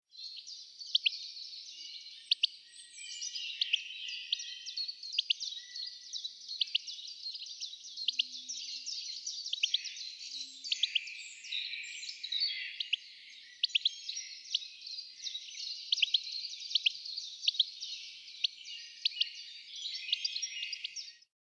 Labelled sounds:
European Goldfinch (Carduelis carduelis)
- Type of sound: call
- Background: Zanglijster)
- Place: Lauwersmeer, Groningen, Netherlands
- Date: 2007-04-01 09:40